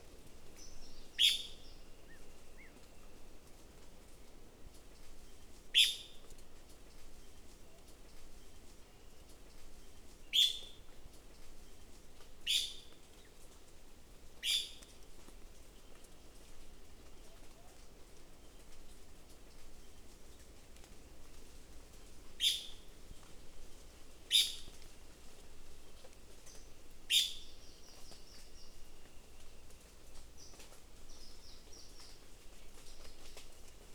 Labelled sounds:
Pale-browed Treehunter (Cichlocolaptes leucophrus)
- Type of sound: song
- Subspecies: leucophrus
- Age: adult
- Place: RPPN Serra Bonita, Camacan-BA, Bahia, Brazil
- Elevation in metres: 800
- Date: 2021-10-04 7:00